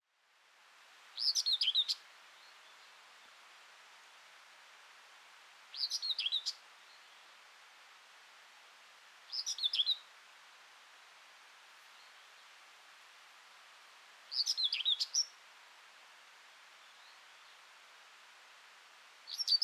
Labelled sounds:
Common Whitethroat (Curruca communis)
- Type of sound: song
- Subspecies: rubicola
- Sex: male
- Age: adult
- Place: Almaty, Karasay District, Almaty Province, Kazakhstan
- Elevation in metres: 1400
- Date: 2023-06-15 07:30